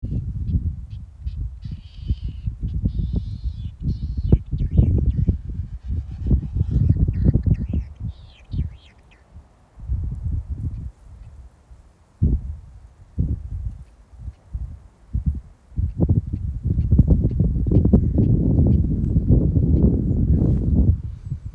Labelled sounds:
Latham's Snipe (Gallinago hardwickii)
- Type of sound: flight call, Territorial call with wing noise
- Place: Kushiro, Kushiro District, Hokkaido, Japan
- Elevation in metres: 130
- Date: 2024-04-28 12:00